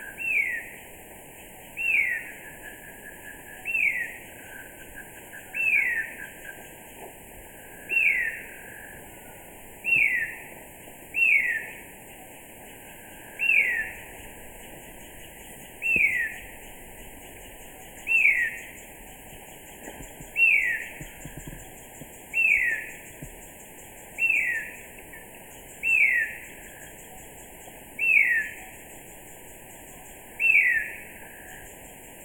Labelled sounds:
White-chested Alethe (Chamaetylas fuelleborni)
- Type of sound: call